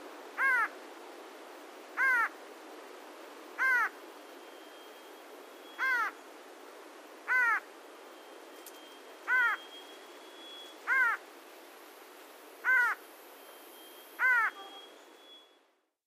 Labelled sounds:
Variable Antshrike (Thamnophilus caerulescens)
- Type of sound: call
- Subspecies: caerulescens
- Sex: female
- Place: Macaé de Cima, Nova Friburgo, RJ, Brazil
- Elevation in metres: 950
- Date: 2015-08-24 14:00